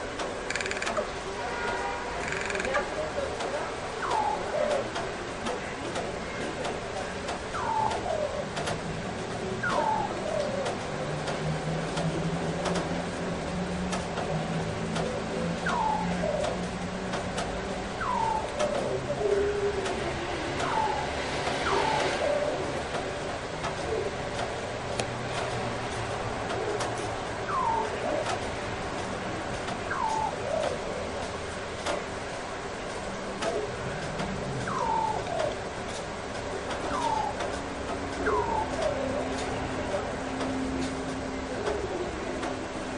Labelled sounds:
Hooded Crow (Corvus cornix)
- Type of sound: song